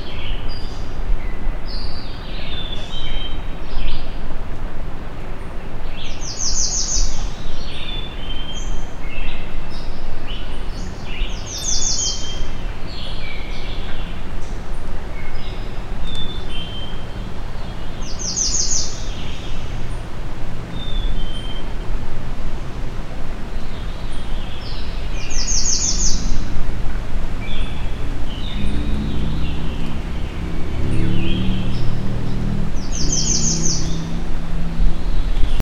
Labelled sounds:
American Redstart (Setophaga ruticilla)
- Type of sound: song